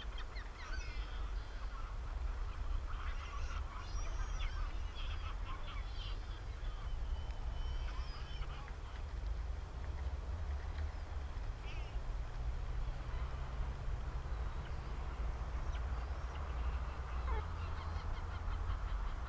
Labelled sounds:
Caspian Gull (Larus cachinnans)